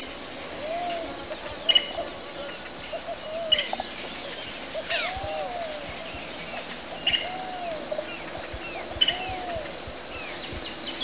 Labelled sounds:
Red-billed Pigeon (Patagioenas flavirostris)
- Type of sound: song
- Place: Felipe Carillo, Quintana Roo 0 -, Mexico
- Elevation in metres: 100
- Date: 1998-11-18 09:00